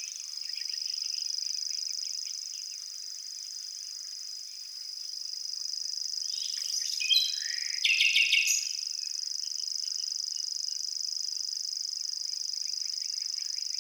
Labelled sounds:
Common Grasshopper Warbler (Locustella naevia)
- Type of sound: song